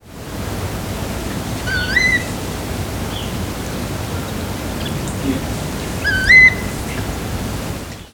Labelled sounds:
Far Eastern Curlew (Numenius madagascariensis)
- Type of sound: flight call
- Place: Boardwalk hide, Mai Po Nature Reserve, Hong Kong, China
- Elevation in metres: 0
- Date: 1991-04-08